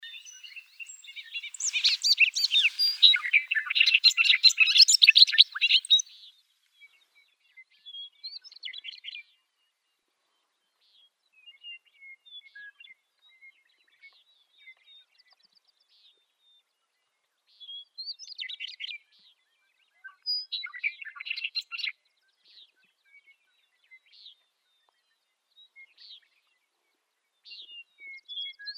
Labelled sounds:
Bobolink (Dolichonyx oryzivorus)
- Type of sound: song
- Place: Grasslands National Park of Canada (near Val Marie), Division No. 4, Saskatchewan, Canada
- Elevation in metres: 800
- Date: 2014-06-06 21:29
- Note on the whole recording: after sunset, one long song, several short songs, but I'm not sure in a couple of cases what is Western Meadowlark flight song or short evening song versus Bobolink!?